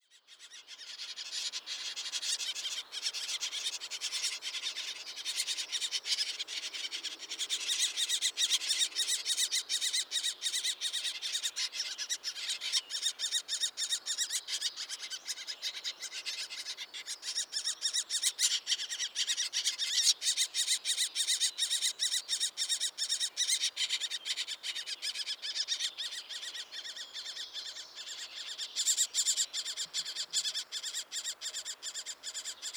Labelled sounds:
Middle Spotted Woodpecker (Dendrocoptes medius)
- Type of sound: begging call
- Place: Tartu, Tartu City, Tartu maakond, Estonia
- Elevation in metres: 60
- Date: 2021-06-05 10:00